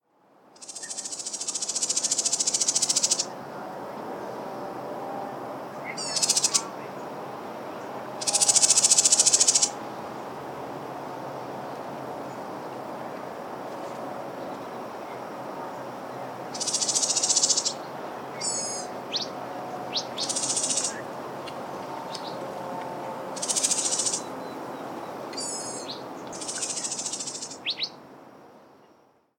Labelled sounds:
House Wren (Troglodytes aedon)
- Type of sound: call
- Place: Frontera Audubon, Weslaco, Hidalgo County, Texas, United States
- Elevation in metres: 30
- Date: 2019-11-02 10:00